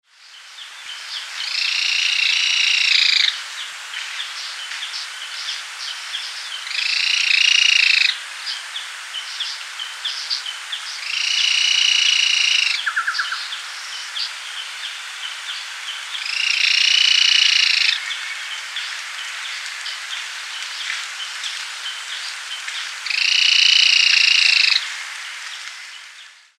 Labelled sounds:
Des Murs's Wiretail (Sylviorthorhynchus desmurii)
- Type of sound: song
- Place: Chile Puyehue, X Region, Chile
- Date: 2003-10-06